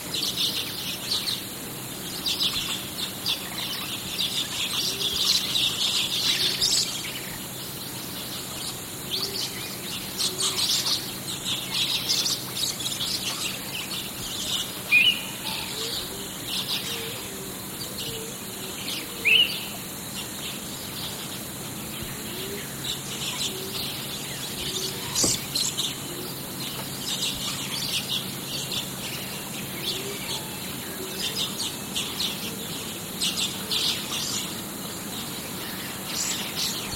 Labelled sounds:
Dusky Lory (Pseudeos fuscata)
- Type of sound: song